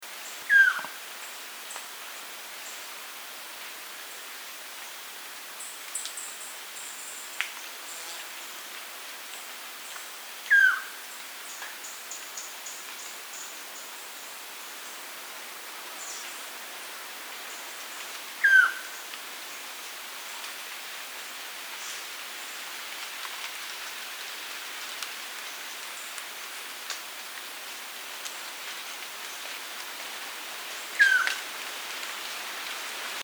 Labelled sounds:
Collared Trogon (Trogon collaris)
- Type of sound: song
- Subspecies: aurantiiventris
- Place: Monteverde Cloudforest Reserve, Puntarenas, Costa Rica
- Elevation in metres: 1700
- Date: 2016-11-22 09:12